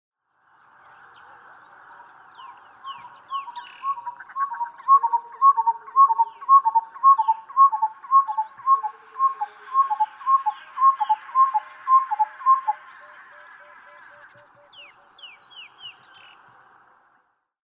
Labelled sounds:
Black-collared Barbet (Lybius torquatus)
- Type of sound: duet
- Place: Cheetah Inn area, Hoedspruit, Limpopo, South Africa
- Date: 2013-02-12 07:00